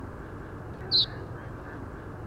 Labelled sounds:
Common Reed Bunting (Emberiza schoeniclus)
- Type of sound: call
- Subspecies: schoeniclus
- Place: Benschop, Lopik, Utrecht, Netherlands
- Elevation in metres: 0
- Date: 2021-10-10 10:15
- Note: Given by a female-type Reed Bunting(from a flock of 7) flying out of a reedbed